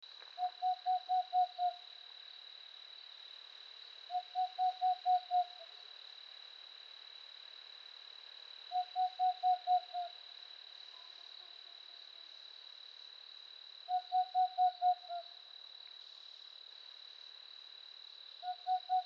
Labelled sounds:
Whiskered Screech Owl (Megascops trichopsis)
- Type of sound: song
- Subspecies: aspersus
- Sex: male
- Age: adult
- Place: Cave Creek Canyon, Main Fork, Chiricahua Mountains, Cochise County, Arizona, United States
- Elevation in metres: 1500
- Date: 2022-06-15 20:06
- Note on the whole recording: not seen; madrean woodland; interval shortened at 0:23; a jogger went by after 1:00; interval shortened at 3:04; just after full moon, the moon not up yet